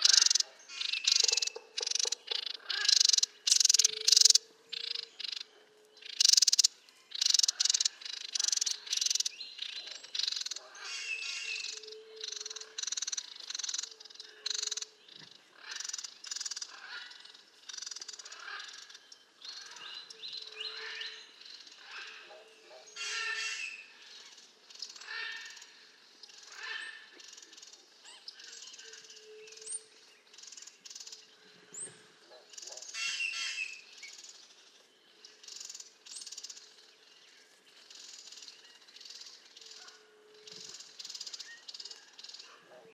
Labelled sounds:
Sinaloa Wren (Thryophilus sinaloa)